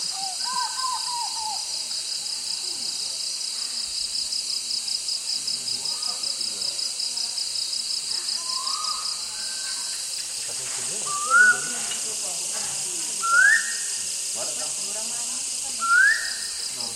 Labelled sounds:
Black-billed Koel (Eudynamys melanorhynchus)
- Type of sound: call, song
- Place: Bogani Nani Wartabone National Park, Sulawesi, Indonesia
- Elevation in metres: 360
- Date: 2013-09-22 18:00
- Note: In the parking area well after dark on the way out